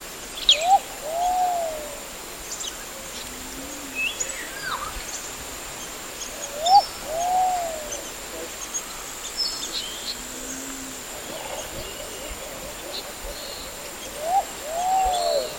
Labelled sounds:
Tanimbar Cuckoo-Dove (Macropygia timorlaoensis)
- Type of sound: call
- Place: Yamdena, West Maluku Tenggara, Maluku, Indonesia
- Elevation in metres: 90
- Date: 2014-10-21 09:00